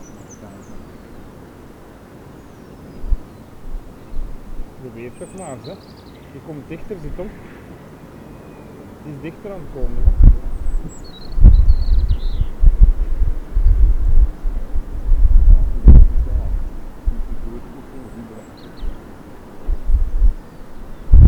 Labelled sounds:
Eurasian Penduline Tit (Remiz pendulinus)
- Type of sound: flight call
- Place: Herk-de-Stad, Limburg, Vlaanderen, Belgium
- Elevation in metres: 20
- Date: 2020-10-22 09:30
- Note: Two calls on this recording. did not hear it in the field ,because of other bird we where following. Highly uncertain as the sono shows a descend at the end and not the typical curve